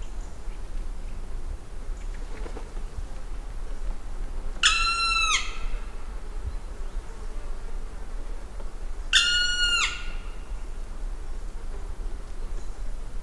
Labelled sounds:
Black Woodpecker (Dryocopus martius)